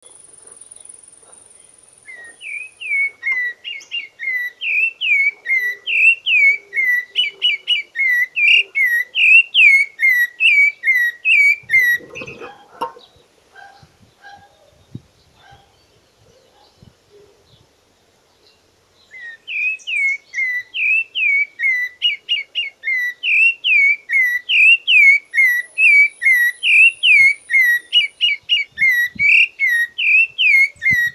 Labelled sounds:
Rufous-bellied Thrush (Turdus rufiventris)
- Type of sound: song
- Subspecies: rufiventris
- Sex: male
- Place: Pelotas, Pelotas, Rio Grande do Sul, Brazil
- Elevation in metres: 10
- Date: 2015-11-07 16:00